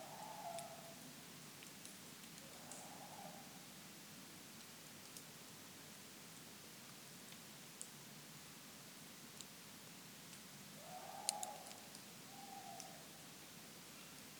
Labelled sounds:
Tawny Owl (Strix aluco)
- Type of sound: song